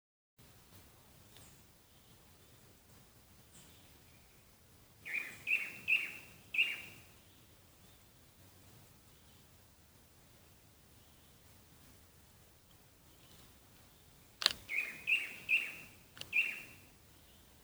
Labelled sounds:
Blue Manakin (Chiroxiphia caudata)
- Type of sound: song
- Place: Santa Bárbara do Leste, Santa Bárbara do Leste, Minas Gerais, Brazil
- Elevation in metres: 1400
- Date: 2015-01-25 10:30
- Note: estava vocalizando no dossel, a 1300 metros de elevação na Mata Atlantica